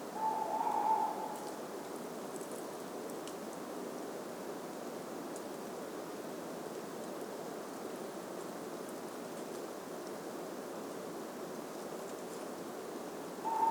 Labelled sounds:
Tawny Owl (Strix aluco)
- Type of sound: song